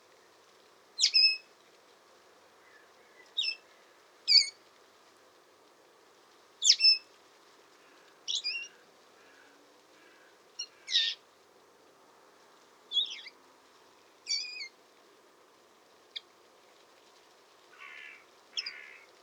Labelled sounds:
Common Linnet (Linaria cannabina)
- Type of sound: aberrant, call, squeaky calls
- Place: Davron, Yvelines, Île-de-France, France
- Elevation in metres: 110
- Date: 2020-09-20 07:30